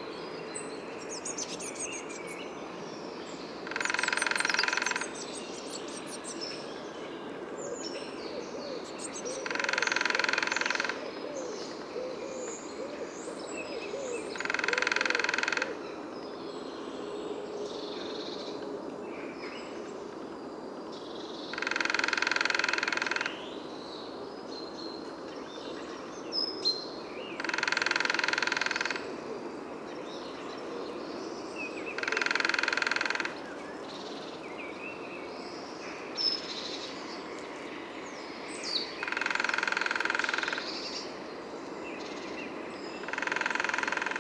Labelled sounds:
Lesser Spotted Woodpecker (Dryobates minor)
- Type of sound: drumming